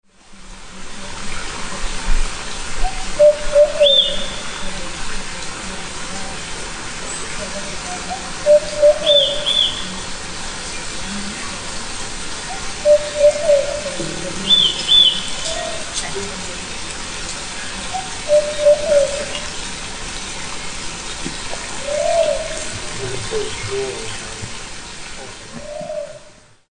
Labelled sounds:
Plumbeous Pigeon (Patagioenas plumbea)
- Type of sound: song
- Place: Ricaurte, RN La Planada, Narino, Colombia
- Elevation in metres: 2900
- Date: 2020-02-06 10:00